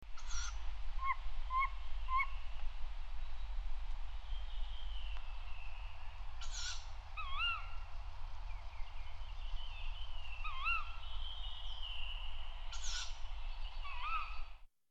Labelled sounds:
Tawny Owl (Strix aluco)
- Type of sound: begging call, call
- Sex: female, male
- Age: juvenile
- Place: Heinola, Lahti, Päijänne Tavastia, Finland
- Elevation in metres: 90
- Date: 1987-06-14